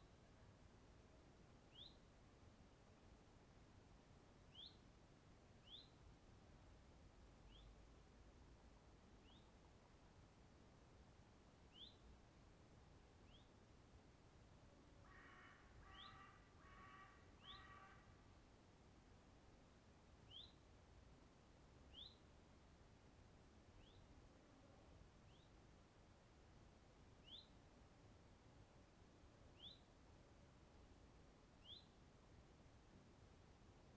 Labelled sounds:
Common Chiffchaff (Phylloscopus collybita)